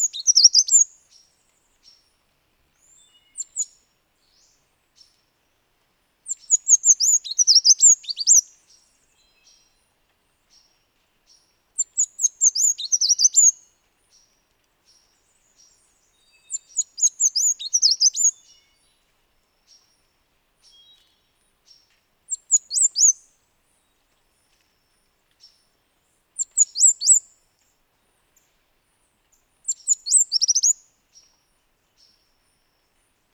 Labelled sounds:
Choco Vireo (Vireo masteri)
- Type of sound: song